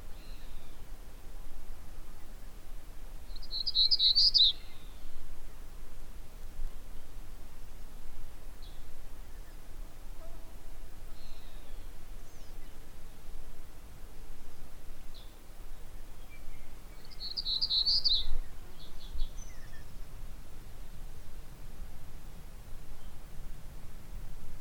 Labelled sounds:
Black-throated Grey Warbler (Setophaga nigrescens)
- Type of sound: song